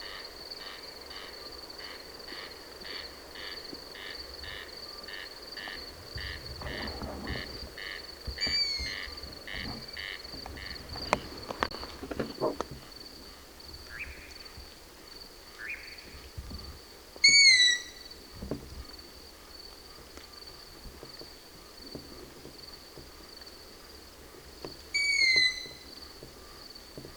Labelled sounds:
Corn Crake (Crex crex)
- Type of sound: song